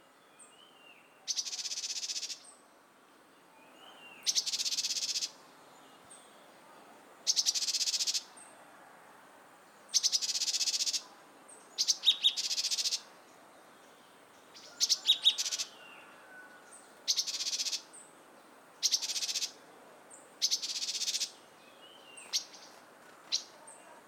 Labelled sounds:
Cinereous Tit (Parus cinereus)
- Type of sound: call
- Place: Tambon Ban Luang, Amphoe Chom Thong, Chang Wat Chiang Mai, Thailand
- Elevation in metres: 1300
- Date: 2020-02-20 17:30